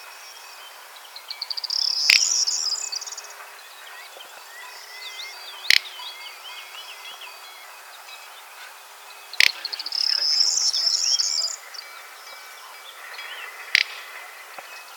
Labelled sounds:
Little Bustard (Tetrax tetrax)
- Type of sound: song
- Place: Bezouce, Gard, Occitanie, France
- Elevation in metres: 70
- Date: 2017-04-10 20:00